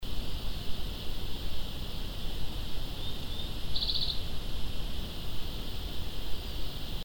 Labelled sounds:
Velvet-fronted Euphonia (Euphonia concinna)
- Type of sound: call, song
- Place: Boqueron (rio Sumapaz), Cundinamarca, Colombia
- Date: 2000-07-27 13:30
- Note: Song far from an adult, the near call from a female plumage bird